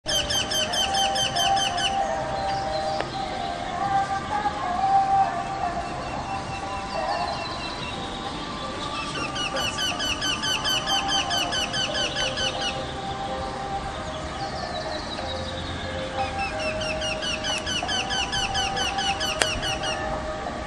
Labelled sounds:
Eurasian Wryneck (Jynx torquilla)
- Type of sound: song
- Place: Cherepovets, gorod Cherepovets, Vologodskaya oblast', Russian Federation
- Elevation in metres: 130
- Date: 2005-05-08 11:30